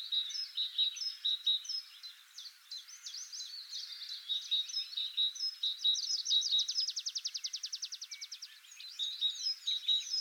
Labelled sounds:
Tree Pipit (Anthus trivialis)
- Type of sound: song